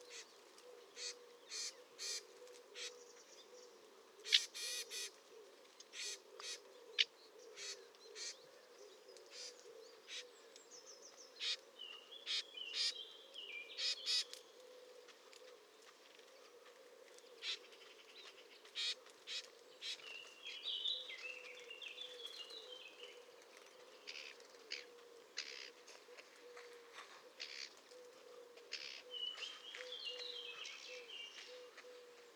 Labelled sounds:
Eurasian Reed Warbler (Acrocephalus scirpaceus)